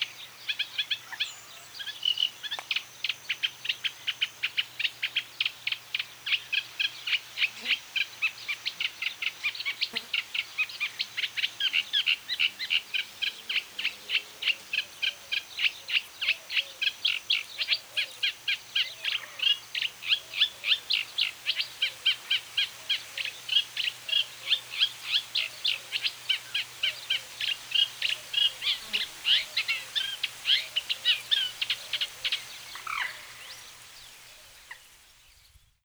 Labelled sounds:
Eurasian Reed Warbler (Acrocephalus scirpaceus)
- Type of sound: song